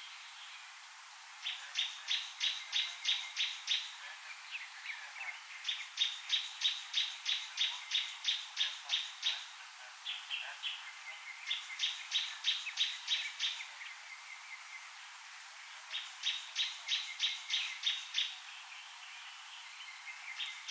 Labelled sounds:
Grey-backed Camaroptera (Camaroptera brevicaudata)
- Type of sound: call